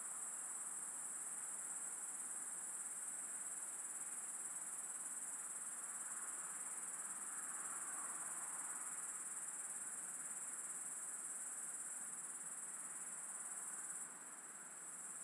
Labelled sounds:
Common Blackbird (Turdus merula)
- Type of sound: call